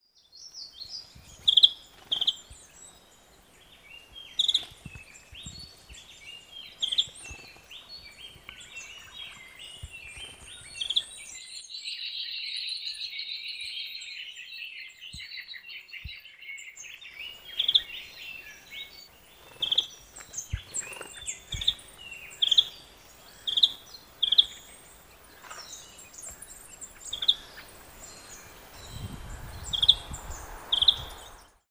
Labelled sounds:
Long-tailed Silky-flycatcher (Ptiliogonys caudatus)
- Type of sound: call
- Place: Villa Mills, Costa Rica
- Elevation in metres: 3000
- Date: 2019-07-08 06:00